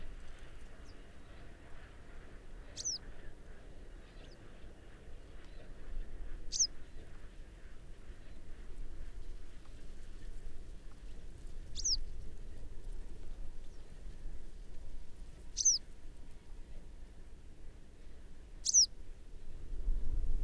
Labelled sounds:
Western Yellow Wagtail (Motacilla flava)
- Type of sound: call, flight call
- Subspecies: flavissima
- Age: adult
- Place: Ryedale District (near West Lutton), North Yorkshire, England, United Kingdom
- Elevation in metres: 110
- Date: 2020-07-29 06:37